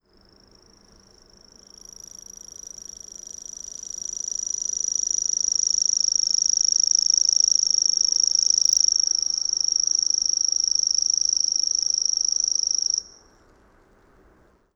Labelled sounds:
Common Grasshopper Warbler (Locustella naevia)
- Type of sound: song
- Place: Ängsbacka, Umeå Municipality, Västerbottens län, Sweden
- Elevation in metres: 0
- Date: 2019-07-14 22:00